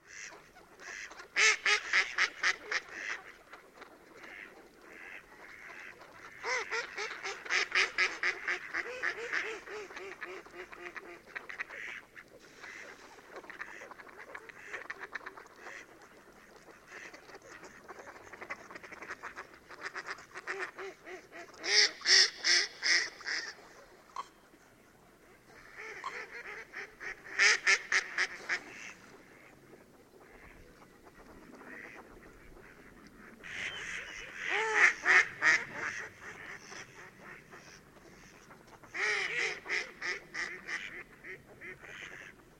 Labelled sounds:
Mallard (Anas platyrhynchos)
- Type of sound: call
- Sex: female, male
- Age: adult
- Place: Greater Vancouver A (near Delta), Metro Vancouver, British Columbia, Canada
- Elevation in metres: 0
- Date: 1983-11-30 10:00